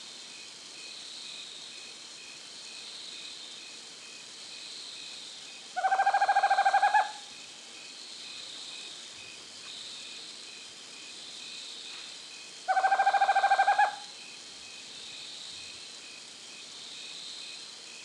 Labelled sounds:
Tropical Screech Owl (Megascops choliba)
- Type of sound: song